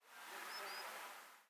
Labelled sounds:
Common Sandpiper (Actitis hypoleucos)
- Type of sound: flight call
- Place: Gmina Pabianice (near Pabianice), Powiat pabianicki, Łódzkie, Poland
- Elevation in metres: 190
- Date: 2022-07-24 03:57
- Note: HPF NFC